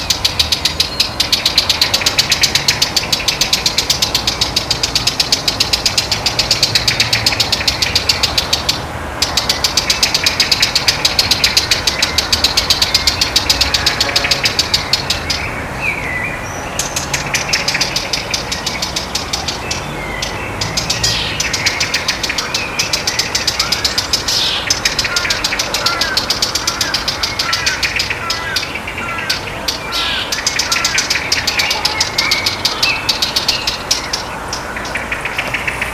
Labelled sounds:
Eurasian Blackcap (Sylvia atricapilla)
- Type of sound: alarm call